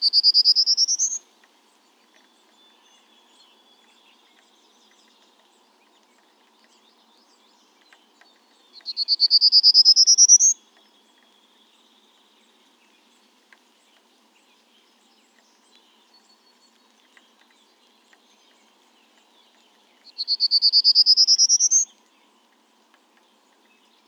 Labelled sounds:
Prairie Warbler (Setophaga discolor)
- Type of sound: song